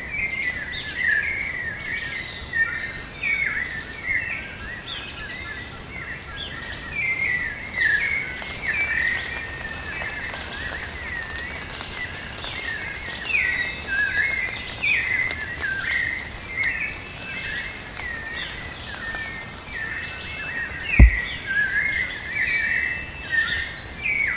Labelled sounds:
White-necked Thrush (Turdus albicollis)
- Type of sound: song